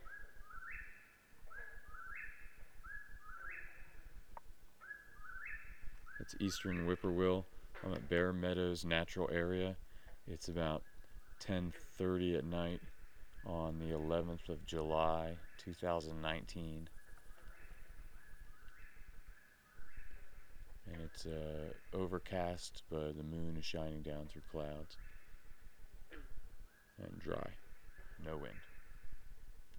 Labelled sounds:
Eastern Whip-poor-will (Antrostomus vociferus)
- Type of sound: song